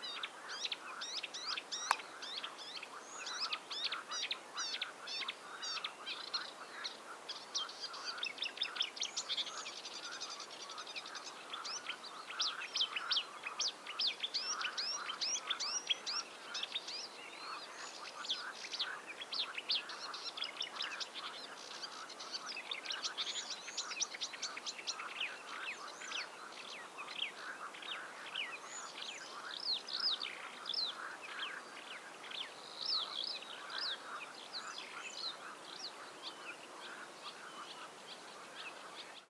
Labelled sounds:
Marsh Warbler (Acrocephalus palustris)
- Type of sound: song